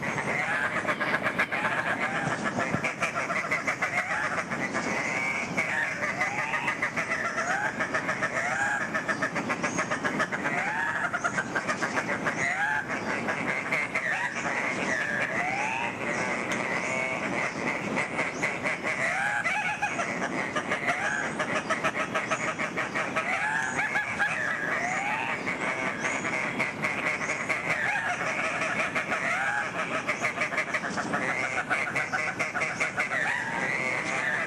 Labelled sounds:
Andean Cock-of-the-rock (Rupicola peruvianus)
- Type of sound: call
- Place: Cock-of-the-Rock Lodge, San Pedro, Pilcopata Road, Dpto. Cusco, Peru
- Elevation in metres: 1550